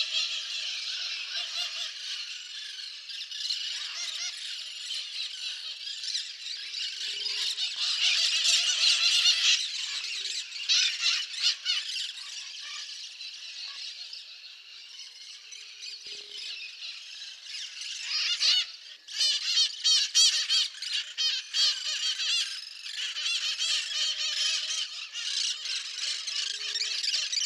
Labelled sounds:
Mitred Parakeet (Psittacara mitratus)
- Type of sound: call